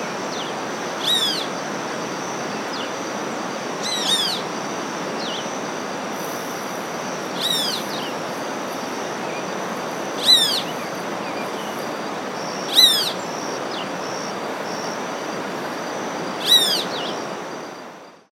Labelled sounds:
Great Kiskadee (Pitangus sulphuratus)
- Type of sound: call